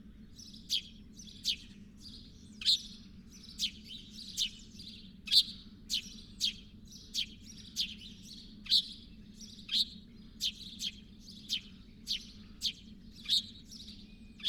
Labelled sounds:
Eurasian Tree Sparrow (Passer montanus)
- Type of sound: call